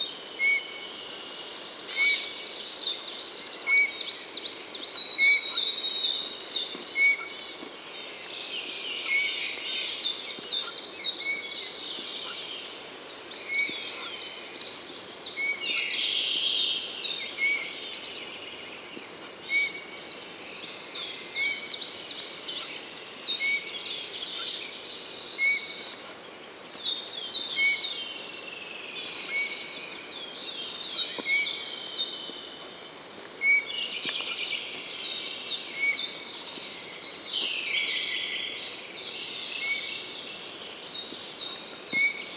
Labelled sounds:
Eurasian Bullfinch (Pyrrhula pyrrhula)
- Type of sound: call
- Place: Road to Teplie Ozera, Irkutsk Oblast, Russian Federation
- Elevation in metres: 480
- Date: 2019-06-21 05:00